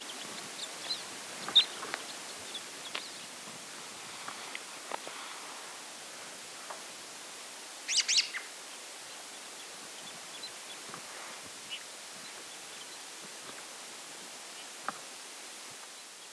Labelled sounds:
Red Crossbill (Loxia curvirostra)
- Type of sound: call
- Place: Mormon Lake, Coconino County, Arizona, United States
- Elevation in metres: 2200
- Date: 2014-11-20 09:30
- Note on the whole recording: High pass filter ran and amplified. Small flock containing it appears two types, second types calls after 0:51. Birds were coming into a spring (Dairy Spring) on the side of the lake. Many species were using this spring as overall standing water was frozen except for here. Mixed pine forest dominated by Ponderosa Pine (Pinus ponderosa) with deciduous trees by the spring. XC282428 and XC282429 is clipped from this recording. XC282427 is a single call of Red Crossbill also clipped from this recording at 1:05. XC282431 is part of this same flock recorded a few minutes later